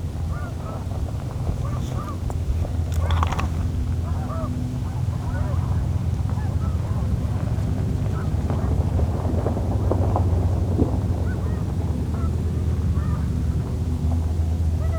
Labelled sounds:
Snow Goose (Anser caerulescens)
- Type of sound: call